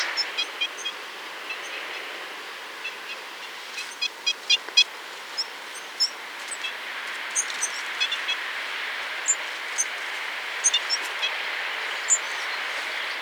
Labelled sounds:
Corsican Finch (Carduelis corsicana)
- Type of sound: call, flight call
- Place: Ersa, Haute-Corse, Corsica, France
- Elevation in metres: 0
- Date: 2019-04-14 07:00